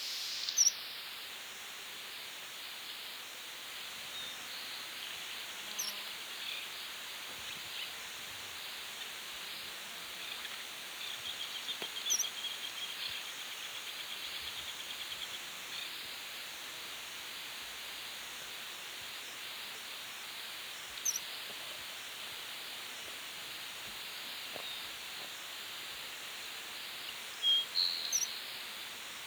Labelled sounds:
White-headed Marsh Tyrant (Arundinicola leucocephala)
- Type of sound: song
- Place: Rio dos Frades, Trancoso, Bahia, Brazil
- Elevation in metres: 5
- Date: 1997-09-20 10:05